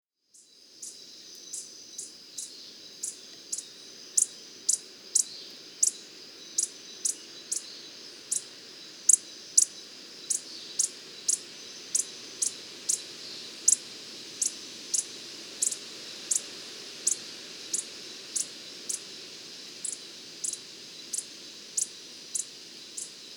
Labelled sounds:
Coppery-headed Emerald (Microchera cupreiceps)
- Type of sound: call
- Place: Las Heliconias Lodge, Alajuela, Costa Rica
- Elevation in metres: 800
- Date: 2010-03-25 14:55